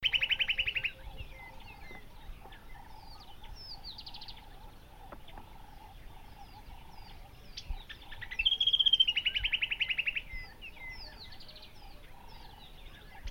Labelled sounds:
Banded Parisoma (Curruca boehmi)
- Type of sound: song
- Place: Kajiado County, Kenya
- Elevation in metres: 1500
- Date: 2017-12-24 07:00